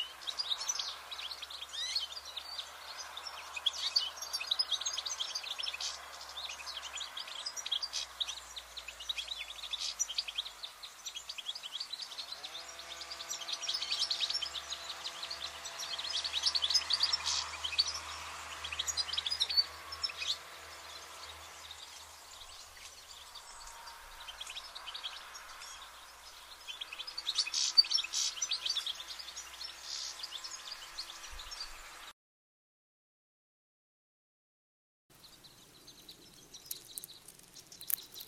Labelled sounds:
European Goldfinch (Carduelis carduelis)